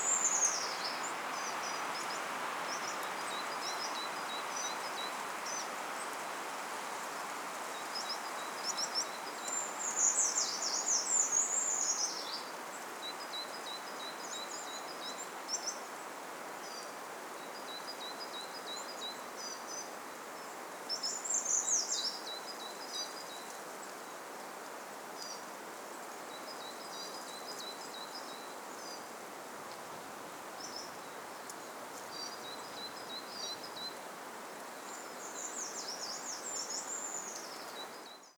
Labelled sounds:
Eurasian Treecreeper (Certhia familiaris)
- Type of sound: song